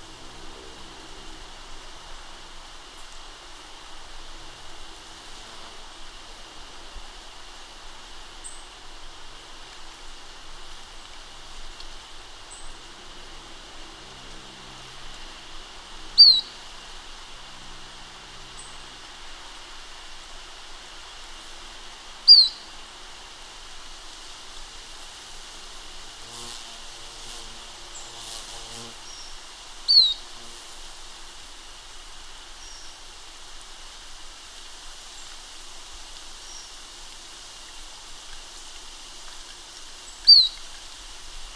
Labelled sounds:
Southern Beardless Tyrannulet (Camptostoma obsoletum)
- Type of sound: chamado
- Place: Mata do Pau Ferro, Areia-PB, Paraíba, Brazil
- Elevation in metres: 545
- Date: 2014-12-20 09:25
- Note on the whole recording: perch-height:3m; distance to observer:8m; habitat:Mata Atlântica; recorder:Sony PCM-M10; microphone:Sennheiser ME-066; weather:Ensolarado